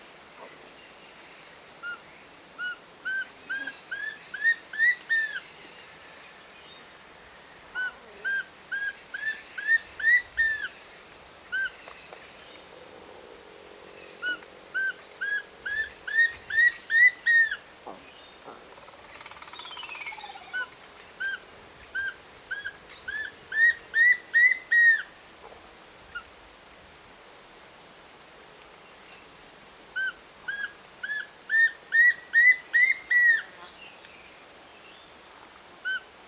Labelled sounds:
Citron-bellied Attila (Attila citriniventris)
- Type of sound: song
- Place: Vaca Diez, Departamento del Beni, Bolivia
- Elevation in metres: 160
- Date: 2022-04-19 7:31